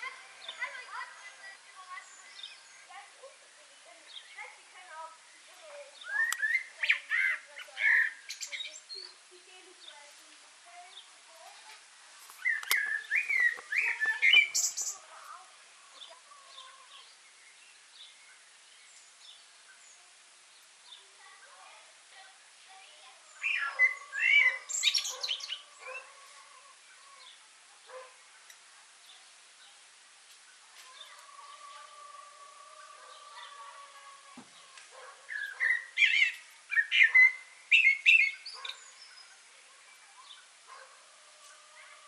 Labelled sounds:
Common Blackbird (Turdus merula)
- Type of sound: song